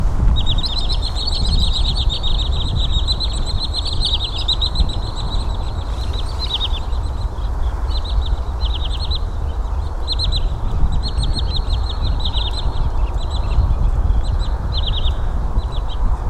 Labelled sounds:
Wood Sandpiper (Tringa glareola)
- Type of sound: flight call
- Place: Eittinger Weiher, Oberbayern, Bayern, Germany
- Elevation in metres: 440
- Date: 2017-04-29 12:40